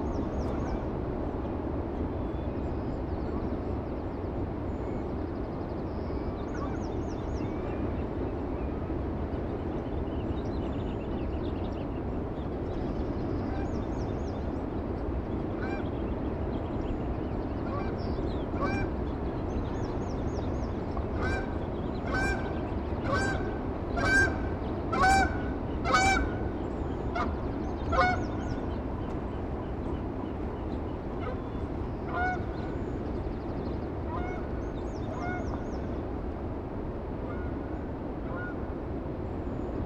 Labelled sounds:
Canada Goose (Branta canadensis)
- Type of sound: flight call